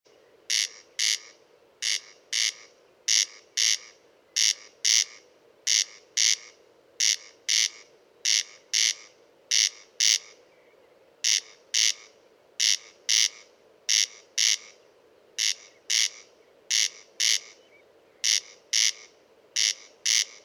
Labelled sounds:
Corn Crake (Crex crex)
- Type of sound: song
- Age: adult
- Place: Lierne, Trøndelag, Norway
- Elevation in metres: 340
- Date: 2020-07-03 00:05